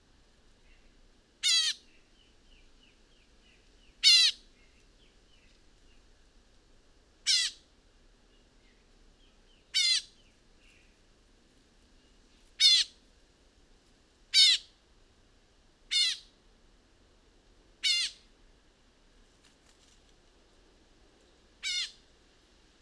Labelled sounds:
Grey Catbird (Dumetella carolinensis)
- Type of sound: alarm call